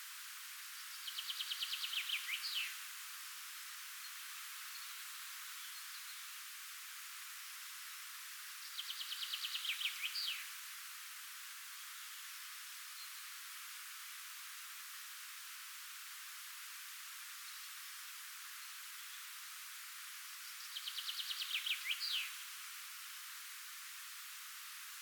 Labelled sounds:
Common Chaffinch (Fringilla coelebs)
- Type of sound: song